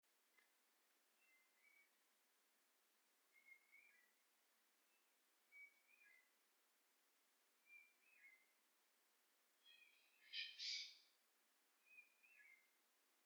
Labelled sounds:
Golden Pheasant (Chrysolophus pictus)
- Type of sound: call
- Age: adult
- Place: 木鱼, Hubei Province Shen Nongjia NR, China
- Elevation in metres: 1400
- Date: 2023-05-15 05:02